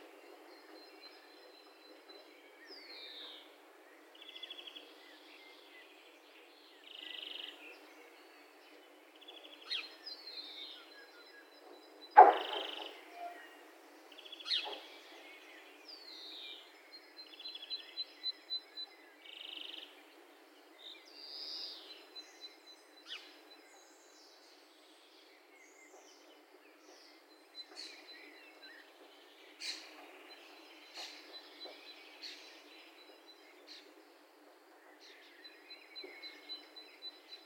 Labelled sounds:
House Sparrow (Passer domesticus)